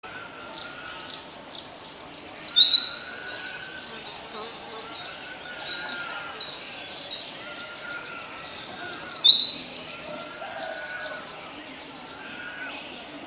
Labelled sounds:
Davison's Leaf Warbler (Phylloscopus intensior)
- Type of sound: song
- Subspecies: muleyitensis
- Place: Mong Hsat, Shan, Myanmar
- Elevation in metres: 550
- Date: 2015-10-19 09:00